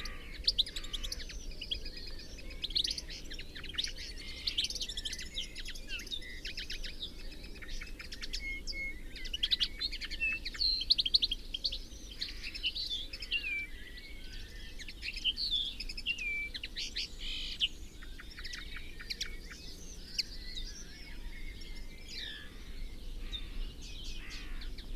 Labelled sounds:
Common Linnet (Linaria cannabina)